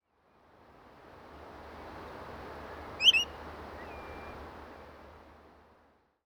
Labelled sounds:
Terek Sandpiper (Xenus cinereus)
- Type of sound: nocturnal flight call
- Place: Jiuduansha Wetland National Nature Reserve, Shanghai, China
- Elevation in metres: 0
- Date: 2023-09-08 00:14